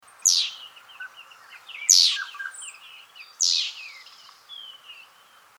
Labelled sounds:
Green-backed Honeybird (Prodotiscus zambesiae)
- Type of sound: flight call
- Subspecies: ellenbecki
- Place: Harenna Forest, Bale Mnts, Ethiopia
- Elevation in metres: 2400
- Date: 2015-12-16